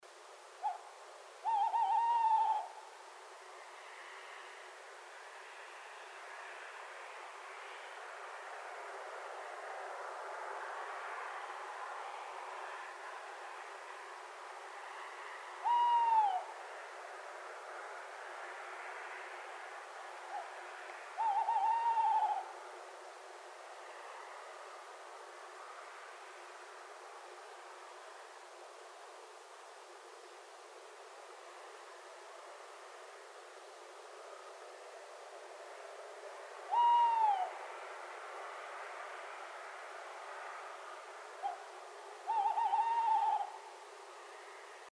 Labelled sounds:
Tawny Owl (Strix aluco)
- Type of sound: song
- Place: Haunstetter Wald, Schwaben, Bayern, Germany
- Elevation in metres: 500
- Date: 2017-04-24 21:30
- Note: Equipment: Olympus WS-822 digital recorder with Audio-technica ATR 6550 shotgun. Point 160